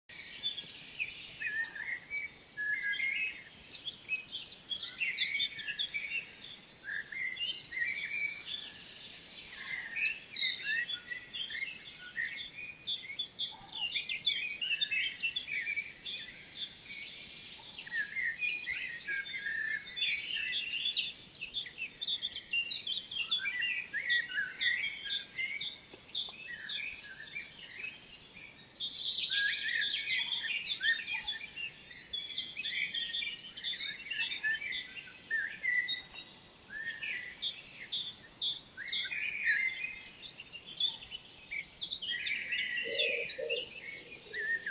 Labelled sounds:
Spotted Flycatcher (Muscicapa striata)
- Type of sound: song
- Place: Oder-Spree (near Storkow (Mark)), Brandenburg, Germany
- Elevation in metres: 50
- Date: 2016-06-06 04:45